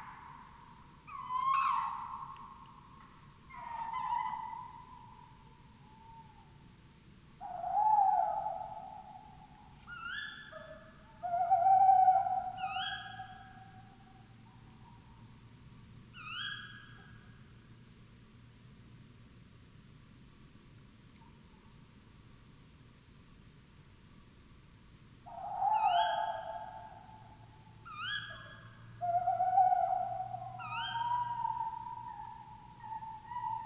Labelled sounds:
Tawny Owl (Strix aluco)
- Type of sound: call